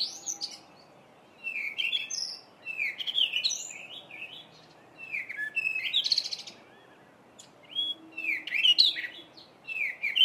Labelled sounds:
Cape Robin-Chat (Cossypha caffra)
- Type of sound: song